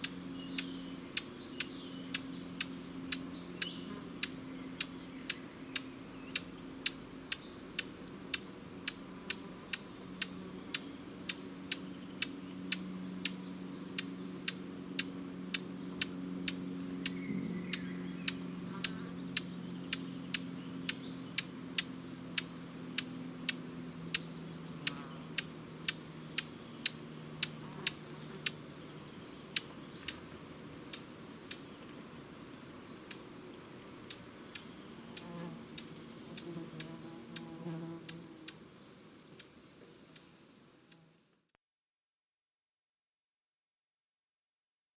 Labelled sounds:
Lesser Whitethroat (Curruca curruca)
- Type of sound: call